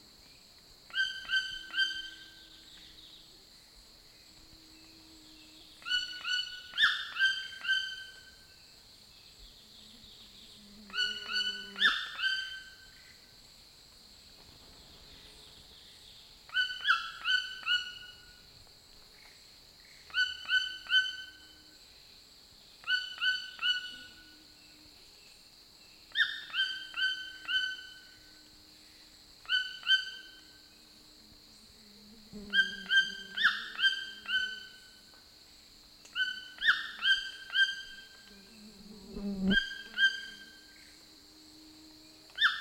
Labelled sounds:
White-throated Toucan (Ramphastos tucanus)